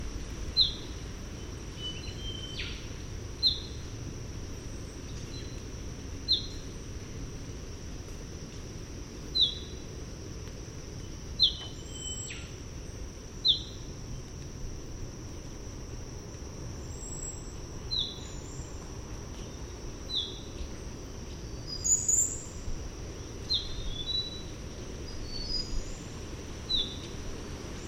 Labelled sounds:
Sulawesi Myzomela (Myzomela chloroptera)
- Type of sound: call
- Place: Tomohon Timur, Kota Tomohon, Sulawesi Utara, Indonesia
- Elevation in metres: 1200
- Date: 2017-07-31 08:00